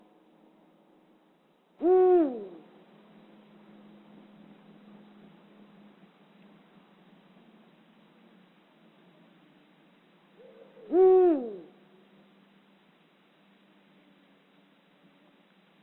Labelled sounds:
Eurasian Eagle-Owl (Bubo bubo)
- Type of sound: call, song
- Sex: female, male
- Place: La Puebla del Río, Sevilla, Andalucía, Spain
- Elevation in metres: 10
- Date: 2015-11-26 20:00
- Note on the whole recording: First the male is calling. The female kept replying from far away. Suddendly the female arrived at the same place where the male was calling, and the male started to trim while there were very close, and then the male flew away. The female stood there, calling, and this time it is the male who kept replying from far away. The landscape are marshes near Doñana National park